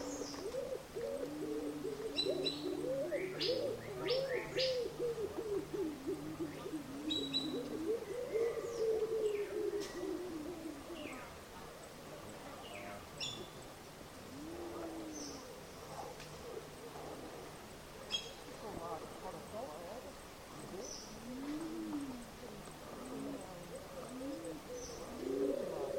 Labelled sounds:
Beach Stone-curlew (Esacus magnirostris)
- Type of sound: call
- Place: Restorf Island, Kimbe Bay, New Britain, Papua New Guinea
- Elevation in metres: 0
- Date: 2016-07-17 07:30
- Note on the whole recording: On the sandy spit and acting very nervous, seldom seen here as too much disturbance